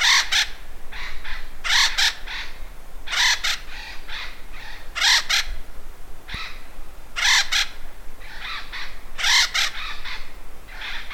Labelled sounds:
Acorn Woodpecker (Melanerpes formicivorus)
- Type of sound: call